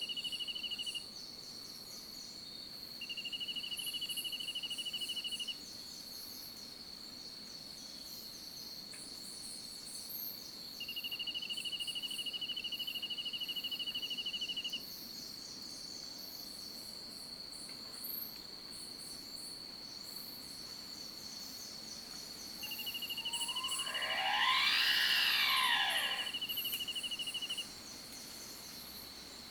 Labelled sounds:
Wattled Guan (Aburria aburri)
- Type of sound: song